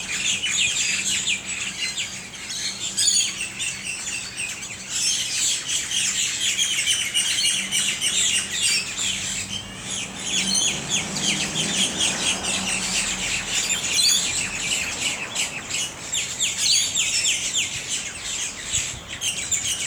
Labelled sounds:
Common Myna (Acridotheres tristis)